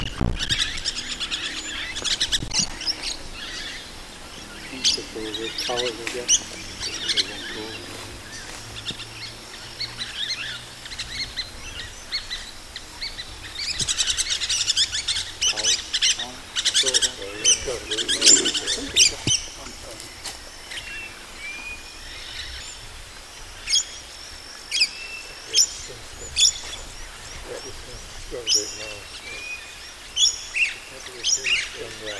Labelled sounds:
Yellow-cheeked Lorikeet (Saudareos meyeri)
- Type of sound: call
- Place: Lore Lindu National Park, Sulawesi, Indonesia
- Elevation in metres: 1900
- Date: 2015-09-16 10:00